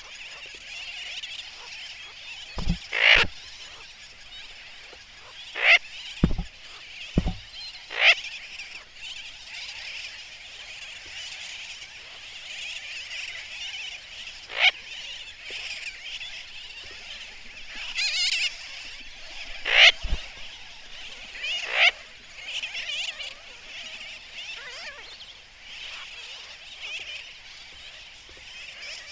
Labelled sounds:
Sooty Tern (Onychoprion fuscatus)
- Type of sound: call